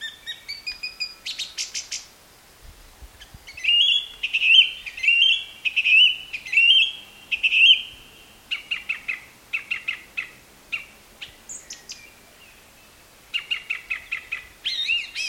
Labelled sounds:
Song Thrush (Turdus philomelos)
- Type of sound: song